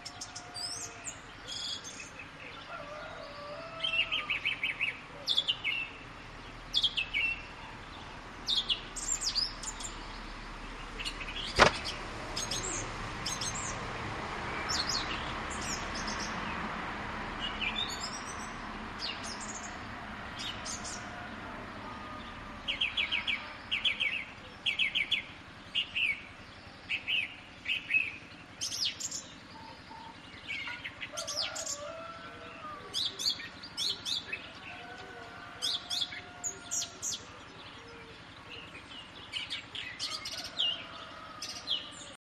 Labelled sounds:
Song Thrush (Turdus philomelos)
- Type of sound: song